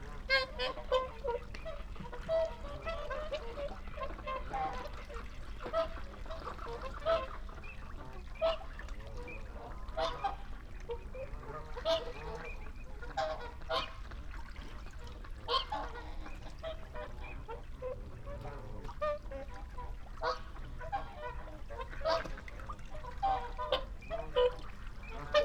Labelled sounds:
Whooper Swan (Cygnus cygnus)